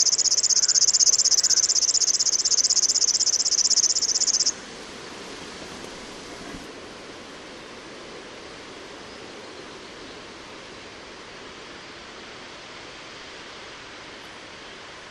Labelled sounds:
River Warbler (Locustella fluviatilis)
- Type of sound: song